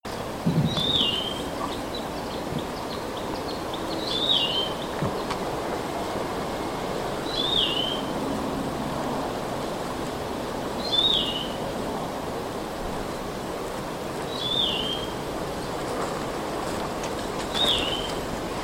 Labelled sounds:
Grey-streaked Honeyeater (Ptiloprora perstriata)
- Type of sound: call
- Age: adult
- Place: Kumul Lodge, Enga province, Papua New Guinea
- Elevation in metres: 2800
- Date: 2010-08-11 15:00
- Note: The typical call